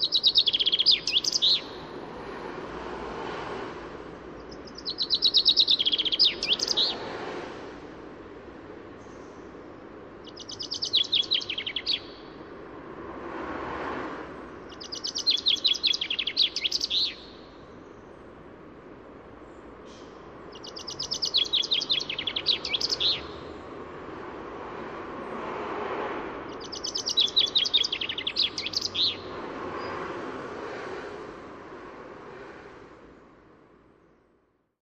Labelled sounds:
Common Chaffinch (Fringilla coelebs)